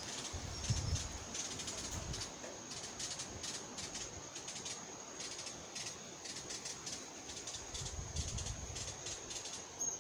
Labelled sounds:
Bay Wren (Cantorchilus nigricapillus)
- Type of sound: call